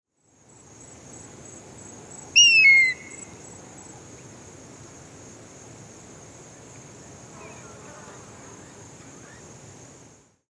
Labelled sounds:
African Grey Hornbill (Lophoceros nasutus)
- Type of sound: call
- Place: Manyeleti Game Reserve, South Africa
- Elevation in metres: 360
- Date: 2023-08-30 17:30